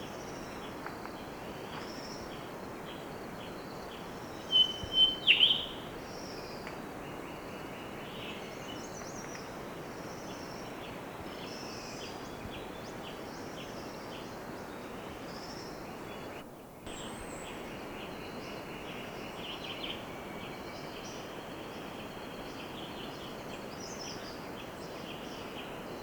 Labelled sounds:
Grey-bellied Tesia (Tesia cyaniventer)
- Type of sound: song
- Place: Ta Nung Valley, Da Lat, Vietnam
- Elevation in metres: 1200
- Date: 2000-04-22